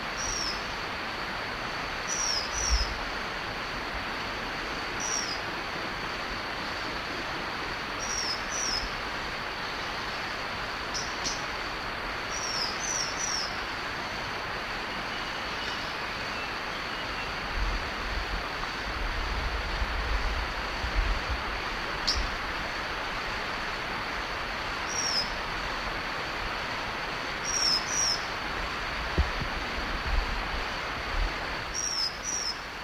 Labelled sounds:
Cinnamon-chested Flycatcher (Ficedula buruensis)
- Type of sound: call